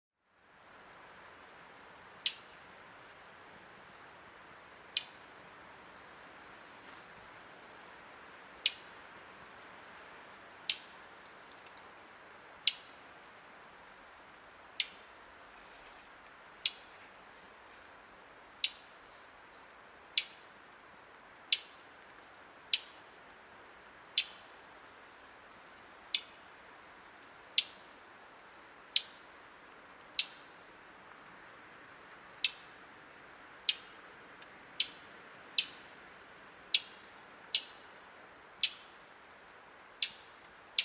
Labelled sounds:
Red Fox Sparrow (Passerella iliaca)
- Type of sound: call
- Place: Isabella Lake area, Superior National Forest, Lake County, Minnesota, United States
- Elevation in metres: 500
- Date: 2014-11-04 07:18
- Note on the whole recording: lone bird just off the ground in the burnt forest, no calls missed from beginning to end presumed it was reacting to my presence